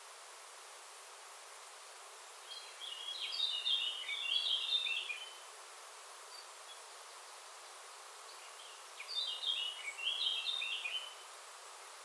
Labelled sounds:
Eurasian Blackcap (Sylvia atricapilla)
- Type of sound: song